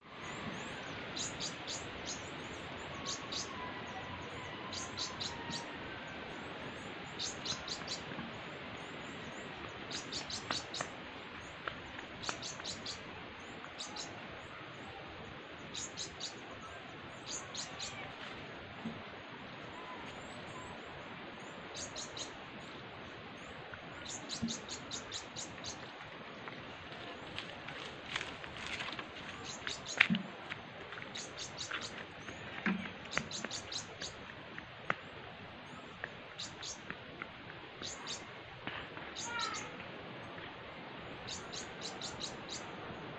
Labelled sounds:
White-eyed Slaty Flycatcher (Melaenornis fischeri)
- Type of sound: call
- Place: Mandegee farm, oloitoktok, Kenya
- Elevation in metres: 1500
- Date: 2022-07-25 18:22